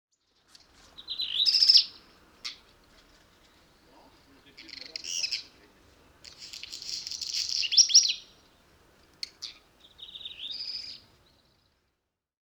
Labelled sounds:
Black Redstart (Phoenicurus ochruros)
- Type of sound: song
- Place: Cordes-sur-Ciel, Tarn, Occitanie, France
- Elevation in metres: 280
- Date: 2022-09-17 19:55
- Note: High-pass filtered. ls-5 + stereo esm aom5024